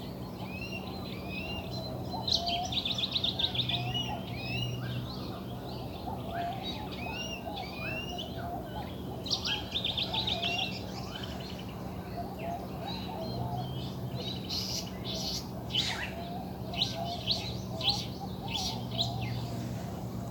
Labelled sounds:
Broad-billed Flycatcher (Myiagra ruficollis)
- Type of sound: song